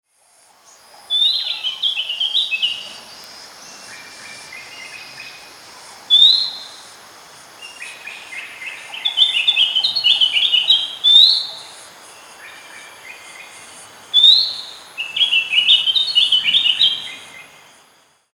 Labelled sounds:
Spectacled Bulbul (Ixodia erythropthalmos)
- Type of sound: call
- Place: Bala, Thailand
- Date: 2003-07-25
- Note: song is scored